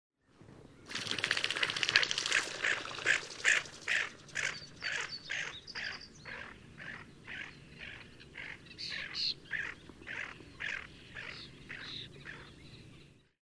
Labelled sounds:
Tufted Duck (Aythya fuligula)
- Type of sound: call
- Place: Scherpenisse, Tholen, Zeeland, Netherlands
- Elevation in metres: 0
- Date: 2019-05-23 09:40
- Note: A couple taking off, probably the female vocalizing